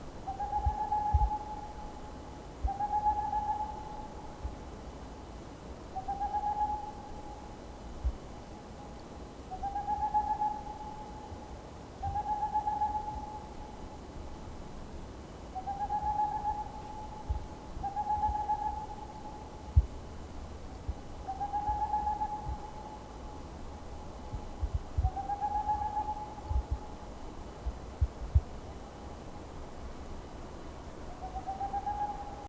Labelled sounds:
Boreal Owl (Aegolius funereus)
- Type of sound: song